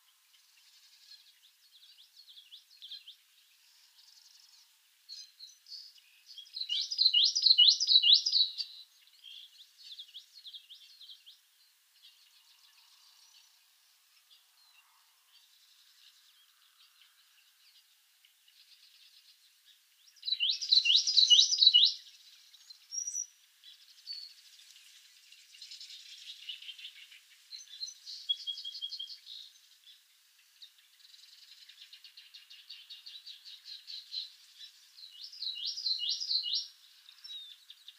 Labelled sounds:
Common Yellowthroat (Geothlypis trichas)
- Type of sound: song